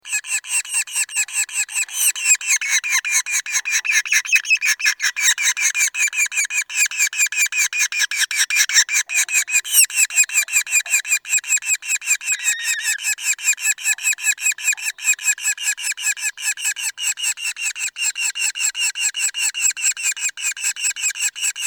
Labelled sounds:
Red-naped Sapsucker (Sphyrapicus nuchalis)
- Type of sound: begging call
- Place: Fox Creek, Conejos Co., Colorado, United States
- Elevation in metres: 3120
- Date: 2012-06-29 17:30
- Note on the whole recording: begging calls from unseen young in a nest hole about 2m up in a live aspen tree, in the middle of a large aspen grove